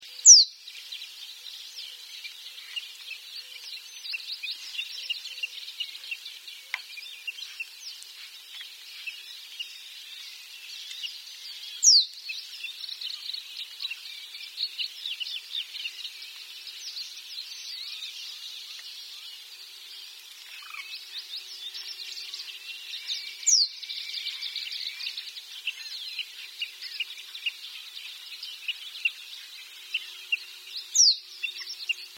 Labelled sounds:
Common Reed Bunting (Emberiza schoeniclus)
- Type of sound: call
- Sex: female
- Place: Embassament d'Utxesa-Secà-canyissar, Spain
- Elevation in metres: 150
- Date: 2013-03-29 08:26